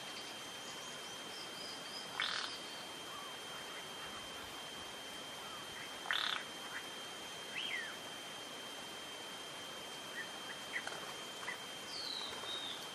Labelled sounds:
Croaking Ground Dove (Columbina cruziana)
- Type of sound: song